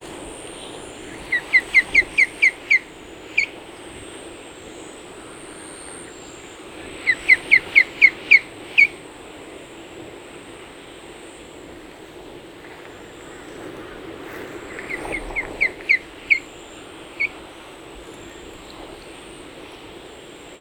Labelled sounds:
Eastern Osprey (Pandion cristatus)
- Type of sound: call
- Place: Fraser Island, Fraser Coast Regional, Queensland, Australia
- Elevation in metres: 10
- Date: 2016-12-21 06:30